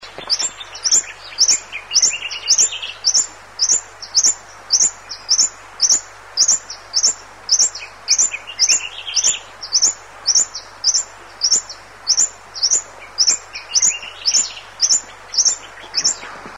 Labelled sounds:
Great-billed Hermit (Phaethornis malaris)
- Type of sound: song
- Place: Tariquia, El Cajón, Tarija, Bolivia
- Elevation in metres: 725
- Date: 2004-11-08 6:45